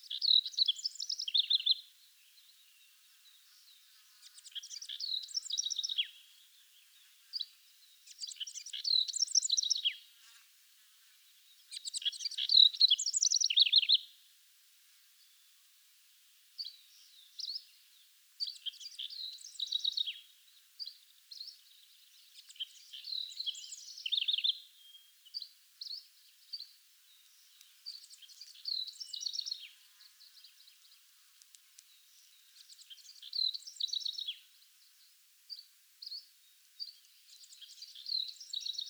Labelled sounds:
American Dusky Flycatcher (Empidonax oberholseri)
- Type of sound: song